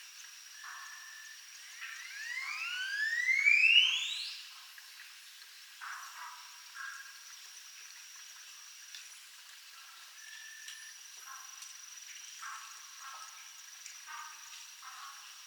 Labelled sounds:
Highland Guan (Penelopina nigra)
- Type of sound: song
- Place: track to peak nr Quetzal camp, El Triunfo, Mexico
- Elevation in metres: 2300
- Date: 2022-03-23 04:00